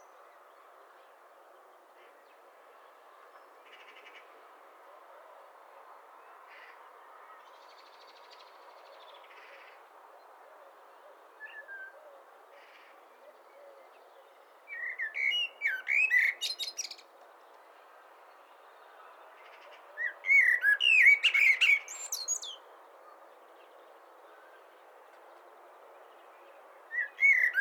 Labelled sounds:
Common Blackbird (Turdus merula)
- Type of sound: song